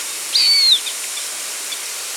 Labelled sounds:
Montagu's Harrier (Circus pygargus)
- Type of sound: call, flight call
- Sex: male
- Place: Faye-sur-Ardin, Deux-Sèvres, Nouvelle-Aquitaine, France
- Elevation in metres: 60
- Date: 2019-05-04 13:00